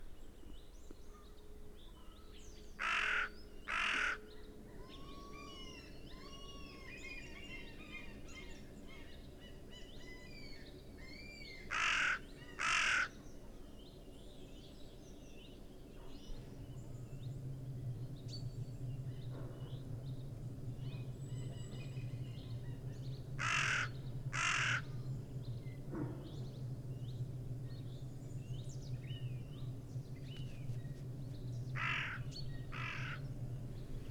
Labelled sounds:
Hooded Crow (Corvus cornix)
- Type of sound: call, flight call
- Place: Dervaig, Argyll and Bute, Scotland, United Kingdom
- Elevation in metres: 10
- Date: 2015-04-13 07:29
- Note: Hooded crow call ... not filtered ... parabolic ... background noise